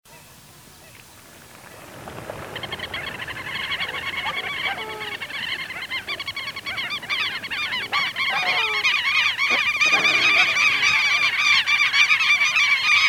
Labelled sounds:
Southern Lapwing (Vanellus chilensis)
- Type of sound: flight call
- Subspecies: lampronotus
- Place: Salta: La Lagunilla, Argentina
- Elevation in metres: 1250
- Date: 2017-03-12 16:30
- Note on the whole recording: Flock of 45 flying over lake